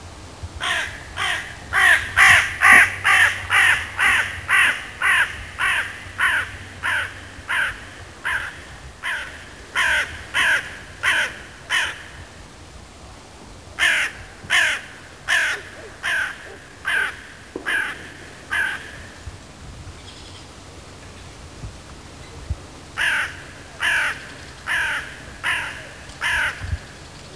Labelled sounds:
Hooded Crow (Corvus cornix)
- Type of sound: alarm call
- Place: Località Poderone, Magliano in Toscana, Grosseto, Italy
- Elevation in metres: 130
- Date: 2007-01-29